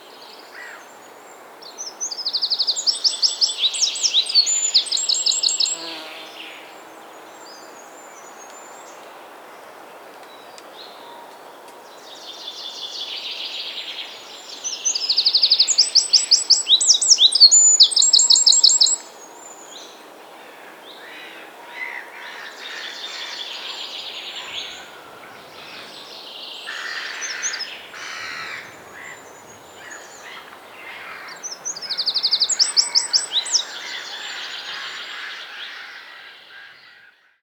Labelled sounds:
Eurasian Wren (Troglodytes troglodytes)